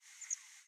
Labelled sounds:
Buff-bellied Pipit (Anthus rubescens)
- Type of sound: flight call
- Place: Jersey City, Hudson County, New Jersey, United States
- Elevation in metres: 0
- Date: 2016-02-02 10:30